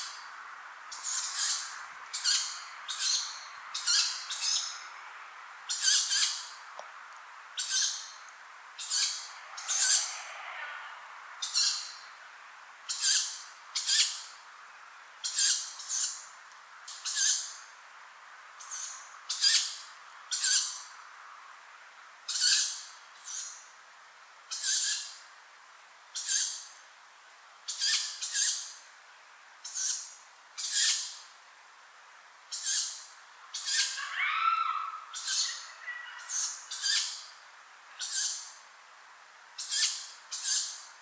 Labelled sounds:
Tawny Owl (Strix aluco)